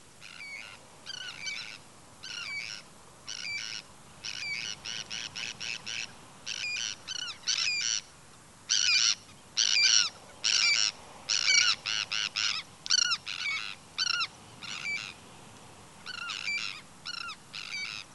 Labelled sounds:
Sandwich Tern (Thalasseus sandvicensis)
- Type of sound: call